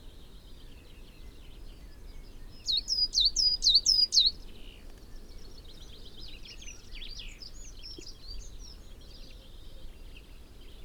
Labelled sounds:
Coal Tit (Periparus ater)
- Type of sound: song
- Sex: male
- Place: Ryedale District (near Helperthorpe), North Yorkshire, England, United Kingdom
- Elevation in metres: 80
- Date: 2013-05-01 07:45
- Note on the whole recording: Coal tit call ... not filtered ... parabolic ... windy ... background noise